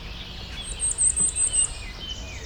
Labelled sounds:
Cape May Warbler (Setophaga tigrina)
- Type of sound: song
- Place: Magee Marsh, Ohio, United States
- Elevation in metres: 170
- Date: 2018-05-08 7:55
- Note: Natural vocalization. Same bird as XC418094